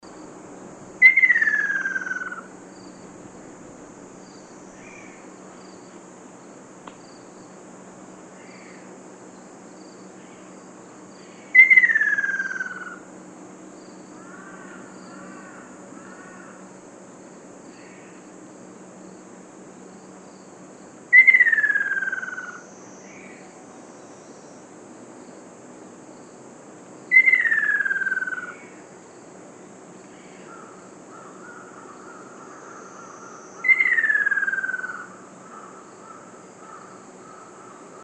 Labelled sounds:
Ruddy Kingfisher (Halcyon coromanda)
- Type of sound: song
- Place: Amami, Kagoshima, Japan
- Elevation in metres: 120
- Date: 2003-07-19 09:20
- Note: Somewhat sound edited for cicada bg noise